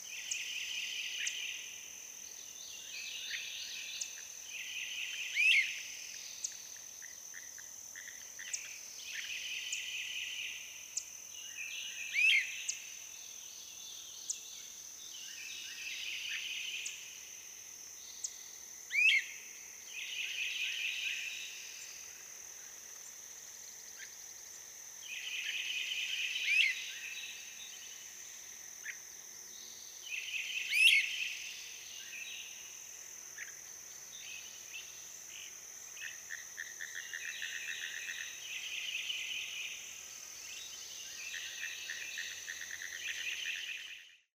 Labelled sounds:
Great Crested Flycatcher (Myiarchus crinitus)
- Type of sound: dawn song